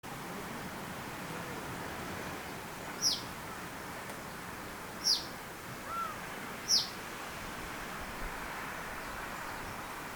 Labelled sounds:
Russet Sparrow (Passer cinnamomeus)
- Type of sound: call
- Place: Khasanskiy rayon, Primorskiy kray, Russian Federation
- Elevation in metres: 30
- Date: 2016-06-18 08:30